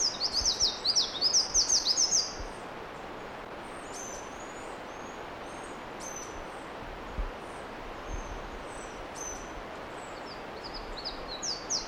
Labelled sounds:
Golden-fronted Whitestart (Myioborus ornatus)